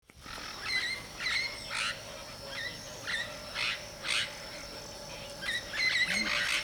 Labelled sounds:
Red-tailed Amazon (Amazona brasiliensis)
- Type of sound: song
- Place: Pontal do Paraná, Paraná, Brazil
- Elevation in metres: 10
- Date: 2016-01-23 08:30
- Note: Um bando com 5 aves que passava voando pelo local